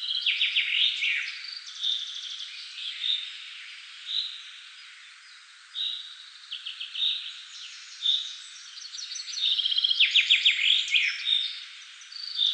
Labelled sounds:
Common Chaffinch (Fringilla coelebs)